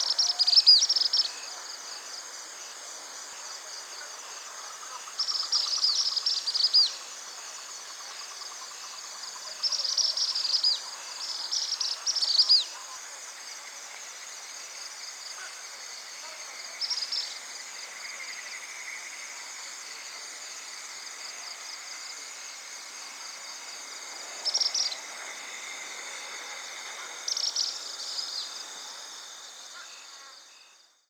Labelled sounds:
Asian Palm Swift (Cypsiurus balasiensis)
- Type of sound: call